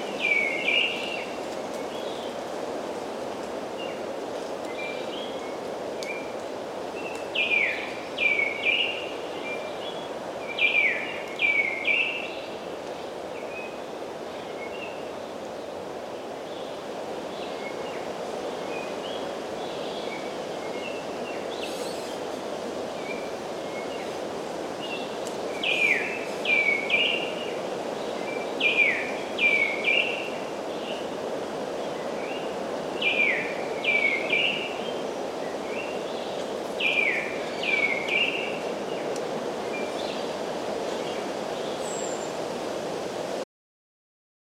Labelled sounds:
African Emerald Cuckoo (Chrysococcyx cupreus)
- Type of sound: song